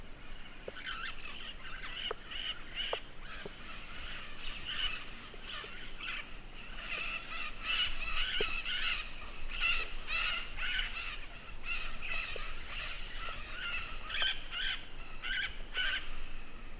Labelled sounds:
White-capped Parrot (Pionus seniloides)
- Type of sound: flight call
- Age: adult
- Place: Cabañas San Isidro, Cosanga, Quijos, Napo, Ecuador
- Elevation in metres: 2100
- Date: 2022-07-16 11:30